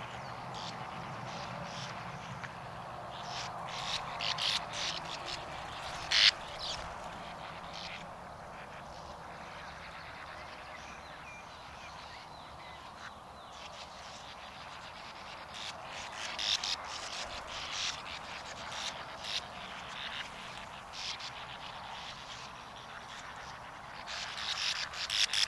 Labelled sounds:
Sand Martin (Riparia riparia)